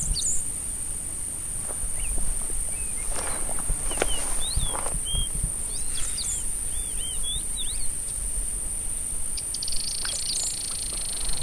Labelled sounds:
Ibera Seedeater (Sporophila digiacomoi)
- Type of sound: song